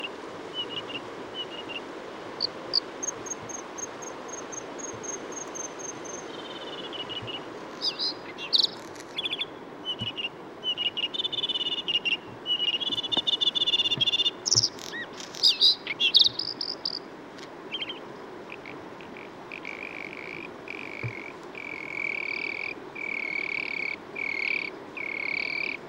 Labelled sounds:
Bluethroat (Luscinia svecica)
- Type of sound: song
- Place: Between Nordsätern and Storådörren, Berg, Jämtland County, Sweden
- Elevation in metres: 800
- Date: 2012-06-08 15:00